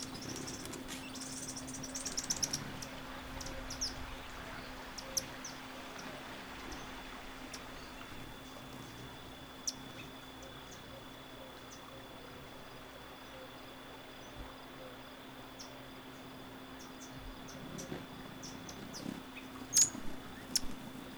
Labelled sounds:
Rivoli's Hummingbird (Eugenes fulgens)
- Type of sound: call